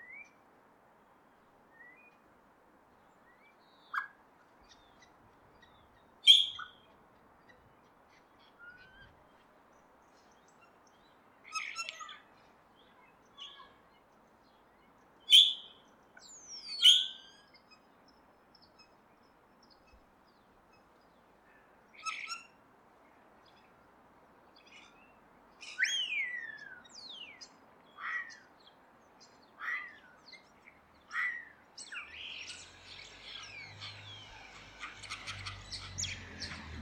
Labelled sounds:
Common Starling (Sturnus vulgaris)
- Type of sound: song